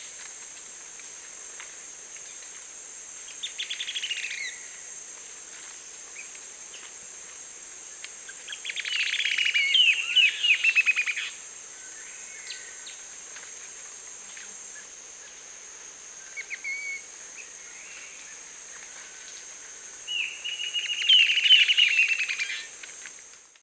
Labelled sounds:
Spix's Warbling Antbird (Hypocnemis striata)